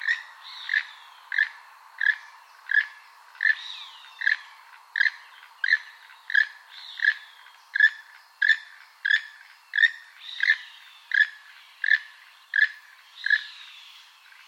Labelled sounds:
Keel-billed Toucan (Ramphastos sulfuratus)
- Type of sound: call
- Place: Calakmul, Campeche, Mexico
- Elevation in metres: 240
- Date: 2016-08-17 14:30